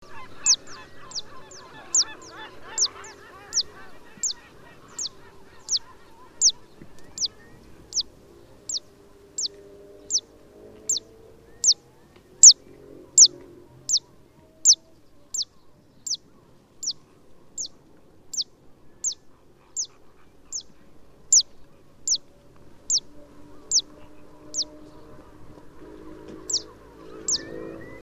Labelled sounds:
Zitting Cisticola (Cisticola juncidis)
- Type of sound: flight song
- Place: Italy Oristano, Sardinia, Italy
- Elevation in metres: 0
- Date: 2007-04-07